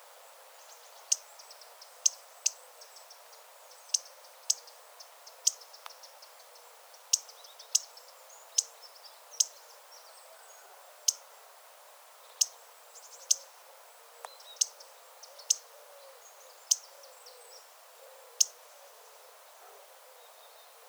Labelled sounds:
Common Grasshopper Warbler (Locustella naevia)
- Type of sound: alarm call
- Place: Scrignac, France
- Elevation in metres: 220
- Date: 2023-08-24 08:30
- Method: in the hand